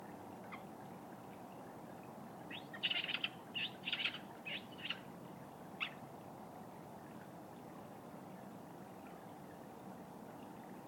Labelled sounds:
Black-tailed Godwit (Limosa limosa)
- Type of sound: call
- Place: Rossleague, Cork, County Cork, Ireland
- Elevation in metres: 10
- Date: 2022-12-10 03:00